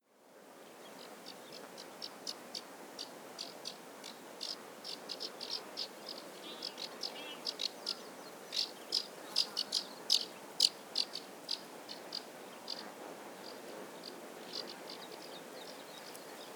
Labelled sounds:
Rock Martin (Ptyonoprogne fuligula)
- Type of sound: flight call
- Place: 10000 Flamingo Lodge, Ethiopia
- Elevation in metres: 1600
- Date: 2018-10-26 16:00
- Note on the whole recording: On a breeding site. High-pass filtered (500Hz, 6dB)